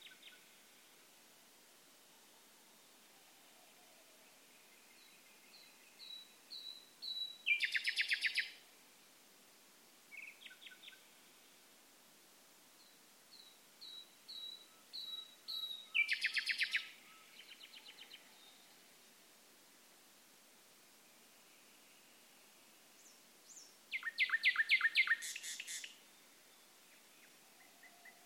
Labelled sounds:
Common Nightingale (Luscinia megarhynchos)
- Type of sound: song